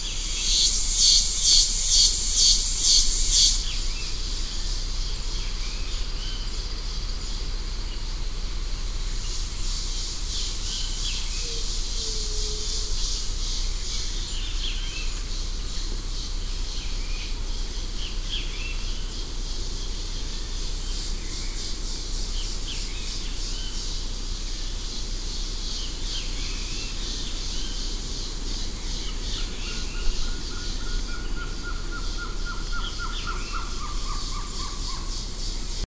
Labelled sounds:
Blue-crowned Trogon (Trogon curucui)
- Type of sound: song